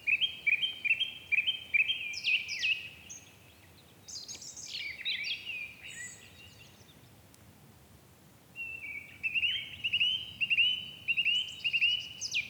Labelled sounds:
Song Thrush (Turdus philomelos)
- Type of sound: song